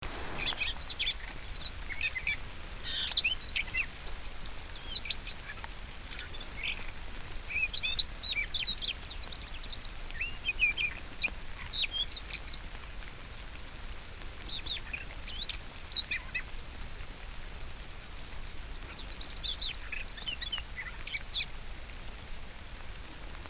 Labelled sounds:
Siberian Rubythroat (Calliope calliope)
- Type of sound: call, song
- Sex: male
- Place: Khasanskiy rayon, Primorskiy kray, Russian Federation
- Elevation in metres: 130
- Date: 2015-05-15 08:00